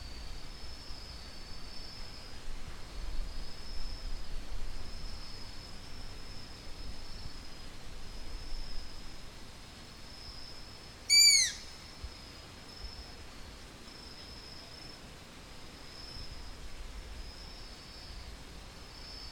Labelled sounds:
Striped Owl (Asio clamator)
- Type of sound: call